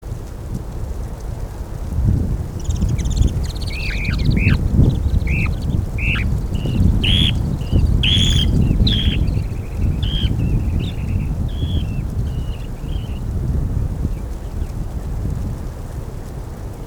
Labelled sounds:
Dunlin (Calidris alpina)
- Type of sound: call, song
- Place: Mariinsko-Posadskiy rayon, Chuvashia, Russian Federation
- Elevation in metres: 50
- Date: 2017-05-23 21:30